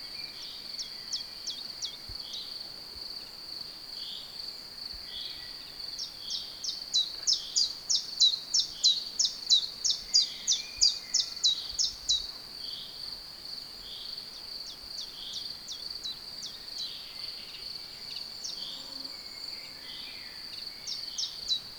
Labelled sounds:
Common Chiffchaff (Phylloscopus collybita)
- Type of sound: song